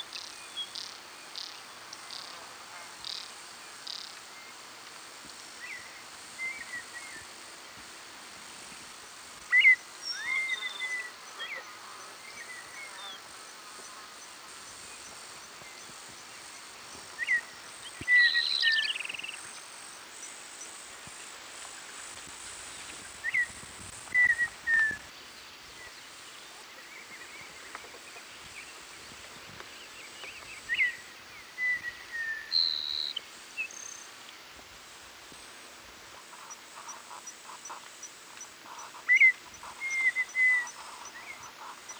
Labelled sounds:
Red-winged Tinamou (Rhynchotus rufescens)